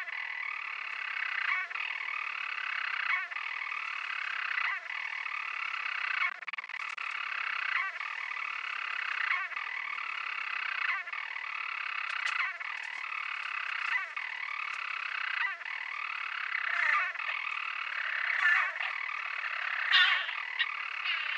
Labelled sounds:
European Storm Petrel (Hydrobates pelagicus)